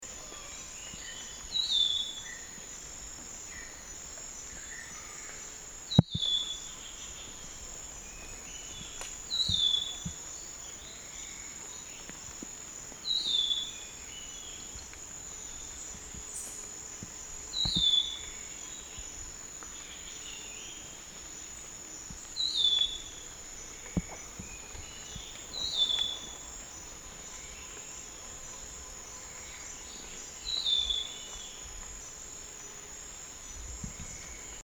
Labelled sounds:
Bornean Black-capped Babbler (Pellorneum capistratoides)
- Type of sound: song
- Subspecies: morrelli
- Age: adult
- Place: Kinabatangan District (near Kinabatangan), Bahagian Sandakan, Sabah, Malaysia
- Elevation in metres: 20
- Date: 2022-05-24 08:30